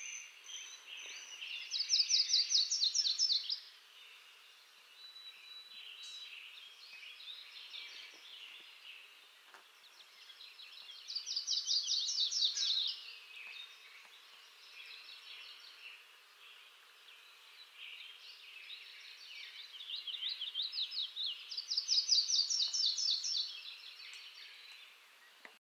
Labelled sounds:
Virginia's Warbler (Leiothlypis virginiae)
- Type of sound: song